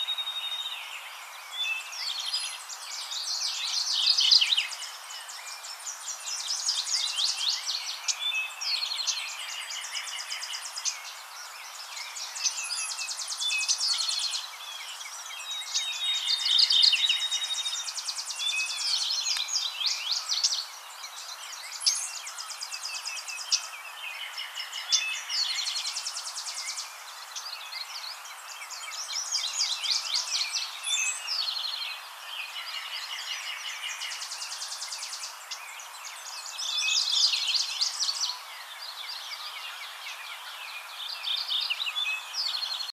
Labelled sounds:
Mourning Warbler (Geothlypis philadelphia)